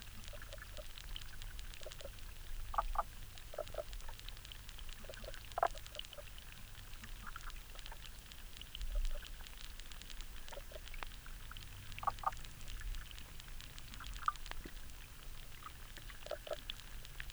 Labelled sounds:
Common Spadefoot (Pelobates fuscus)
- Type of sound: advertisement call